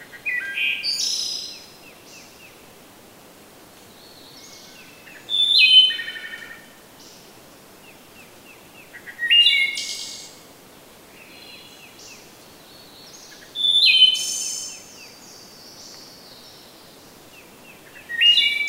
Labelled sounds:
Wood Thrush (Hylocichla mustelina)
- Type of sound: song